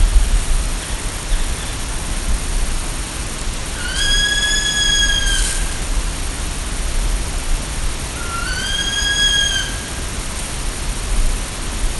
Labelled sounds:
Northern Saw-whet Owl (Aegolius acadicus)
- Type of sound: call
- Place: Oroville, Okanogan County, Washington, United States
- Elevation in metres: 1100
- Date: 2019-11-03 01:56
- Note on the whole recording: No modifications were made to this recording. It is an extract from an overnight recording in a remote mountainous region. Habitat is mixed conifer and deciduous forest intercut with grassland/sagebrush. The bird was not observed